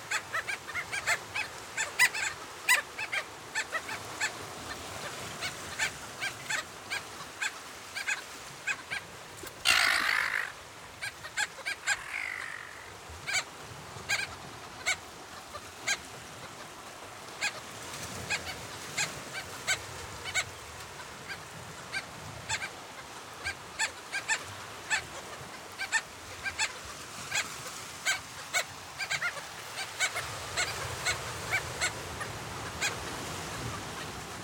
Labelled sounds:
Bridled Tern (Onychoprion anaethetus)
- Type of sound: call